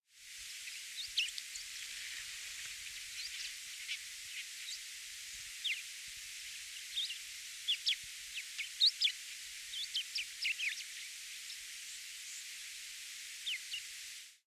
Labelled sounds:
Bright-rumped Yellow Finch (Sicalis uropigyalis)
- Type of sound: call
- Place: Junin Lake, Junín, Peru
- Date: 2008-08-01 08:00
- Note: ID certainty 100%. (Archiv. tape 535 side A track 64 seq. A)